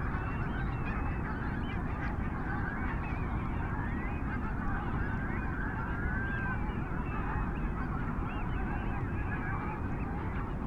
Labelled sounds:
Pink-footed Goose (Anser brachyrhynchus)